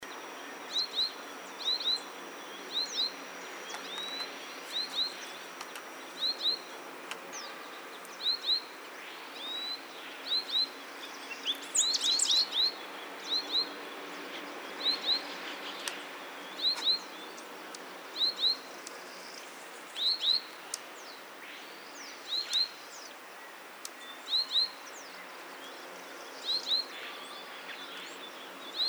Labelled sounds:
Plumbeous Euphonia (Euphonia plumbea)
- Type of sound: call, song
- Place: Cordillera Escalera 2, San Martin, Peru
- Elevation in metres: 550
- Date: 2013-06-17 09:30
- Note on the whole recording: Response to playback from a pair perched about 2-3m up in crown of small shrubs amid stunted ridgetop vegetation. Both members of the pair were giving the 'wee-wee?' vocalization, the male sang once (at 11 sec), and I believe the 'thck' calls were also coming from one of the pair. and